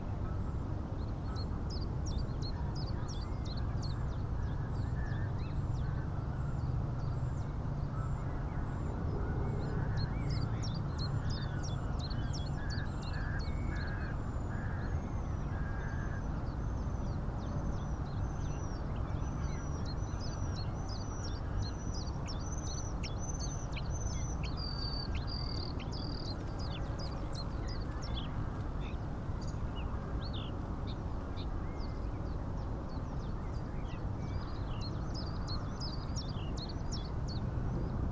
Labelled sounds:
Bluethroat (Luscinia svecica)
- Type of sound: song
- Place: Peine (near Ilsede), Niedersachsen, Germany
- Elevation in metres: 60
- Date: 2021-04-14 07:24